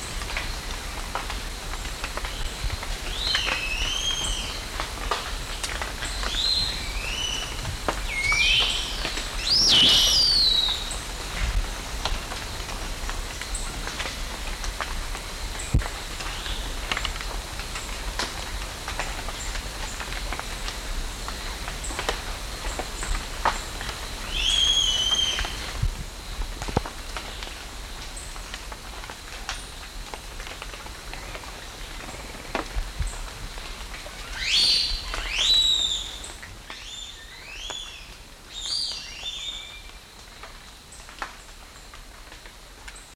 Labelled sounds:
Dusky Piha (Lipaugus fuscocinereus)
- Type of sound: song